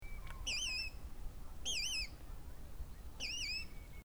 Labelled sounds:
Water Rail (Rallus aquaticus)
- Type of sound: call
- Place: Forest Heath District (near Lakenheath), Suffolk, England, United Kingdom
- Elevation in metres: 0
- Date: 2020-03-20 07:30
- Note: Calls from bird at edge of reedbed